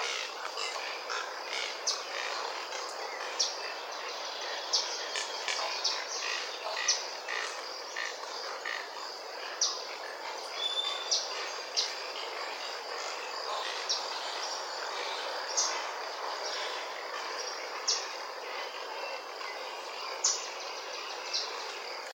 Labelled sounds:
American Yellow Warbler (Setophaga aestiva)